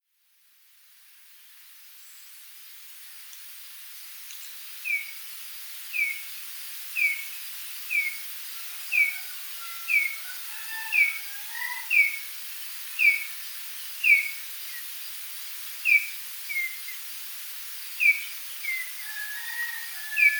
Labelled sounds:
Blue-breasted Kingfisher (Halcyon malimbica)
- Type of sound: song
- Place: Bolola, Cacheu, Guinea-Bissau
- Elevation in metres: 10
- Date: 2020-01-20 06:55